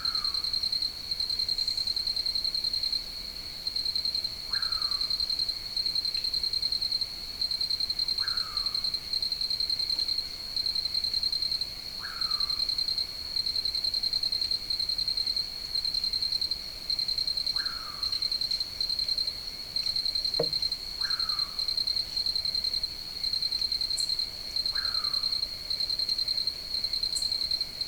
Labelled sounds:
Ocellated Poorwill (Nyctiphrynus ocellatus)
- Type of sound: song